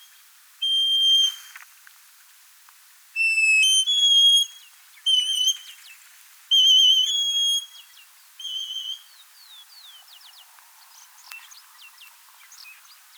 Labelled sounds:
Magellanic Oystercatcher (Haematopus leucopodus)